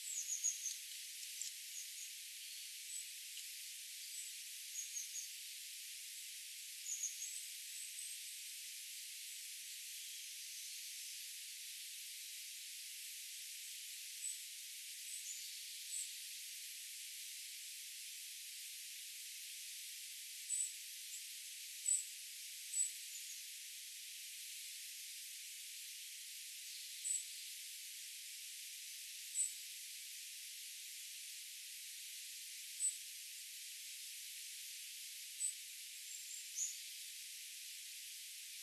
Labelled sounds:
European Crested Tit (Lophophanes cristatus)
- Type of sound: call